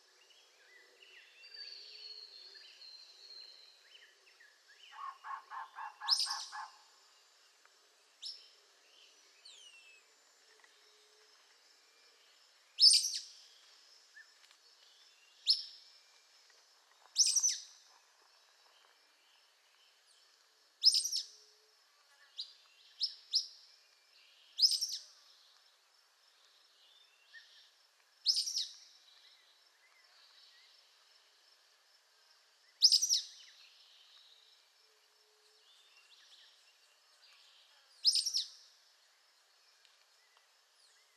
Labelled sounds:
Sulphur-bellied Flycatcher (Myiodynastes luteiventris)
- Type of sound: call